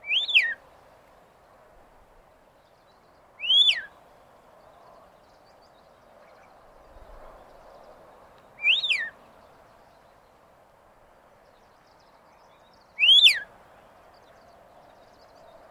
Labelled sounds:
Tristram's Starling (Onychognathus tristramii)
- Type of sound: song